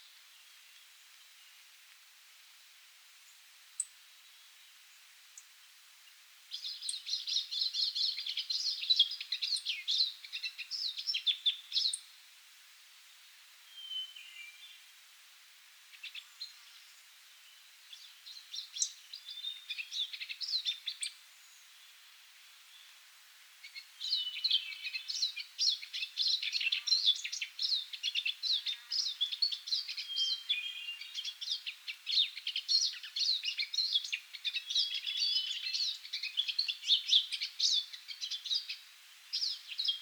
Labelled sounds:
Pine Siskin (Spinus pinus)